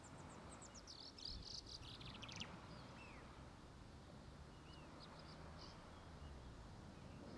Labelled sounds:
Chilean Swallow (Tachycineta leucopyga)
- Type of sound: call, song
- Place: Puerto Varas (near Petrohue), Llanquihue, Los Lagos, Chile
- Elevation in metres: 240
- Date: 2017-11-23 11:30
- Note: recognise this call?